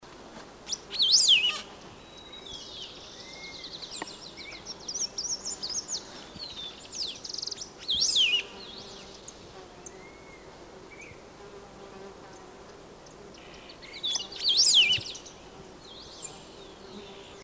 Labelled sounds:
Black-cowled Saltator (Saltator nigriceps)
- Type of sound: song
- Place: Utuana, Canton Calvas, Loja, Ecuador
- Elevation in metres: 2500
- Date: 1998-04-24